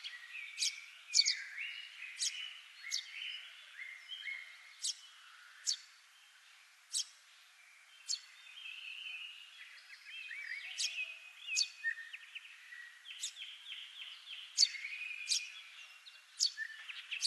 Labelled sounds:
Eurasian Tree Sparrow (Passer montanus)